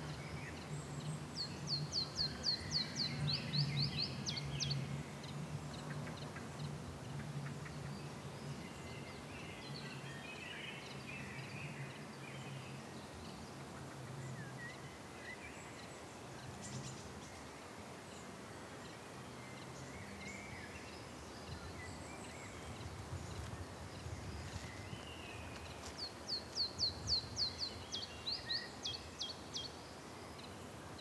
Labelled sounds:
Common Chiffchaff (Phylloscopus collybita)